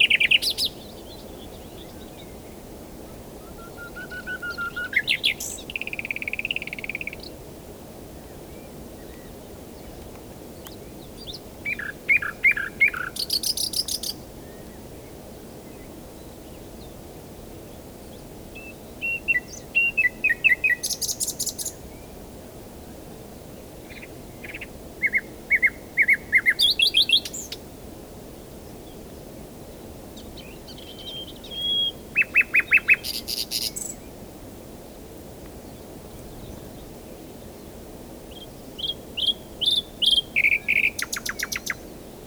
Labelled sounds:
Common Nightingale (Luscinia megarhynchos)
- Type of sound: song